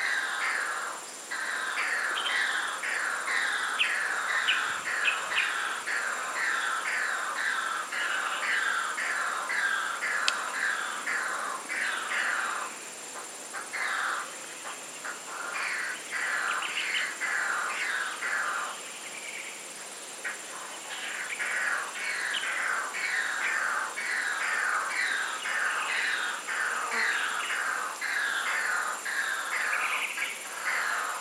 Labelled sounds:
Plain Bush-hen (Amaurornis olivacea)
- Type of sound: song